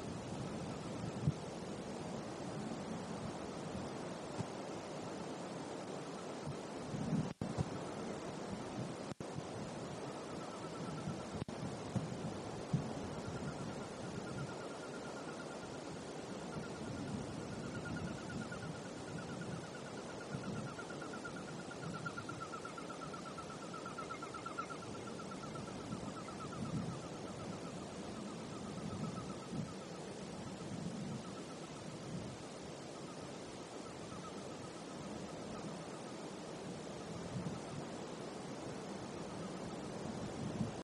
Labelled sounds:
Common Goldeneye (Bucephala clangula)
- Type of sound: wing whistle